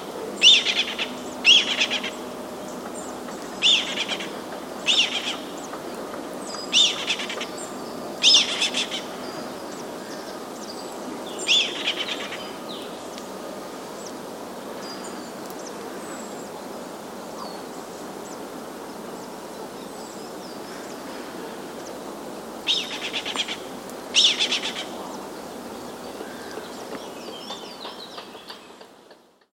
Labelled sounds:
Black Kite (Milvus migrans)
- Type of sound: flight call